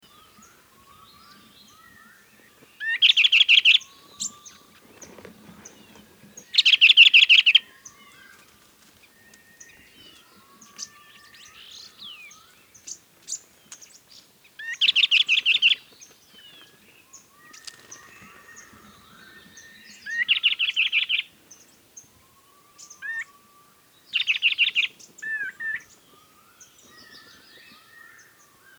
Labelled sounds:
Streak-throated Barwing (Actinodura waldeni)
- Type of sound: call
- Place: Eaglenest Pass, Eaglenest WLS, Arunachal Pradesh, India
- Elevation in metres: 2800
- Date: 2019-04-23 06:30